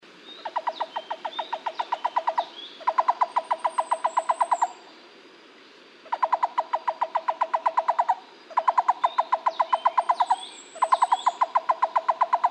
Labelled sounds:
Chinese Barbet (Psilopogon faber)
- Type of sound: song
- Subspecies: sini
- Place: Emei Feng, Fujian, China
- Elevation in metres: 1335
- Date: 2018-05-18 05:30
- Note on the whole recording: The songs of sini & faber differ quite markedly in that individual strophes contain slightly more notes (typically 13 or 14 [n = 6] in sini as opposed to typically 10 in faber); these notes are slightly lower pitched & delivered more slowly in sini & each strophe is significantly longer. The effect is that the song of faber is frenetic & hurried, that of sini slower & more relaxed